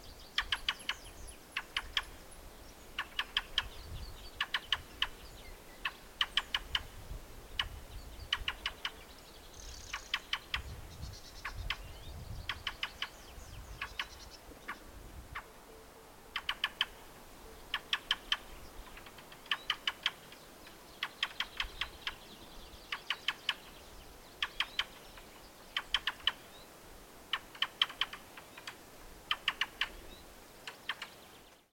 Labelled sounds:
Ring Ouzel (Turdus torquatus)
- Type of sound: call